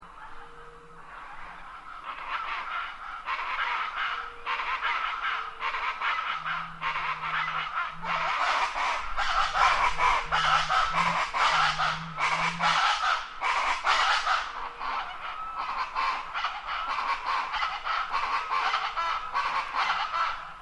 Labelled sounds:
Chaco Chachalaca (Ortalis canicollis)
- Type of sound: song
- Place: Pantanal Wildlife Center, MT, Brazil
- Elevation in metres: 110
- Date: 2011-09-03 05:20
- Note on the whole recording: Dawn chorus. Habitat is tropical deciduous woodland